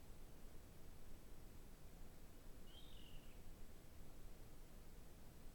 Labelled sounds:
Water Rail (Rallus aquaticus)
- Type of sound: call, flight call, nocturnal flight call
- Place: Stiens, Leeuwarden, Friesland, Netherlands
- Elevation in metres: 0
- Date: 2021-08-04 01:36